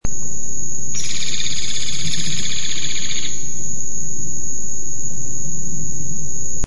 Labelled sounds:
Hairy Woodpecker (Leuconotopicus villosus)
- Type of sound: call
- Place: Angelina National Forest, United States
- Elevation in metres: 100
- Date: 2021-08-19 07:45